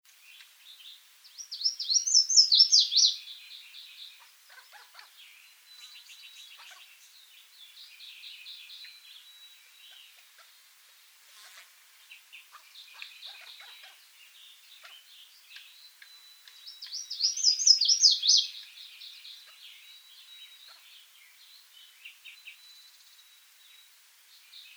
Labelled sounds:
Red-faced Warbler (Cardellina rubrifrons)
- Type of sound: song
- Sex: male
- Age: adult
- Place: Heliograph Peak, Pinaleno Mtns, Graham County, Arizona, United States
- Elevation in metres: 2600
- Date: 2013-06-28 07:53